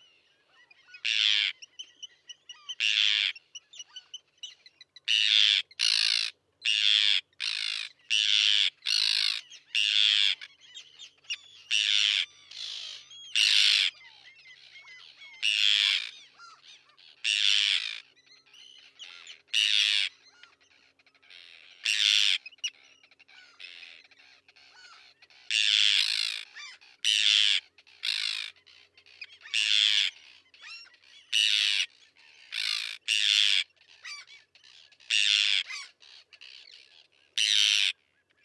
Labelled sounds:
Arctic Tern (Sterna paradisaea)
- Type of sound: call